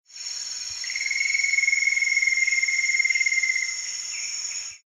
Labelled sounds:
Zimmer's Tody-Tyrant (Hemitriccus minimus)
- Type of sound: call
- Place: Allpahuayo - Mishana Reserve, Loreto, Peru
- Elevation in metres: 120
- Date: 2010-07-20 10:00